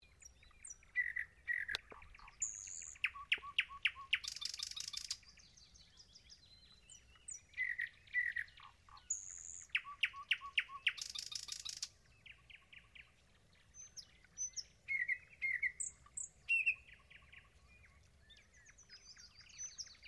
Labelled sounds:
Thrush Nightingale (Luscinia luscinia)
- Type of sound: song
- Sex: male
- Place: Gmina Suchowola, Sokółka County, podlaskie, Poland
- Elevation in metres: 110
- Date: 2017-05-07 20:00